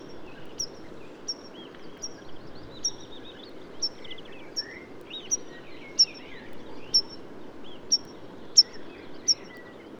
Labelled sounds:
European Rock Pipit (Anthus petrosus)
- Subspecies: littoralis